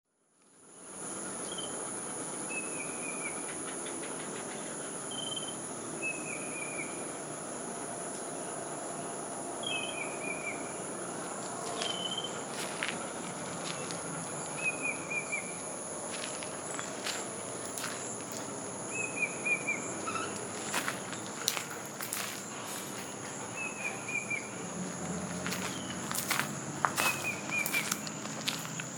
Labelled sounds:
Banded Bay Cuckoo (Cacomantis sonneratii)
- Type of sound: call
- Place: Nivithigala, Ratnapura, Sabaragamuwa Province, Sri Lanka
- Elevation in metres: 150
- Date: 2021-02-28 17:30